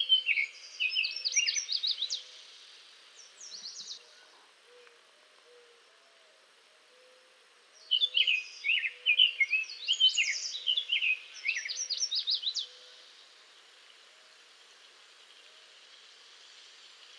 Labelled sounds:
Summer Tanager (Piranga rubra)
- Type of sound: song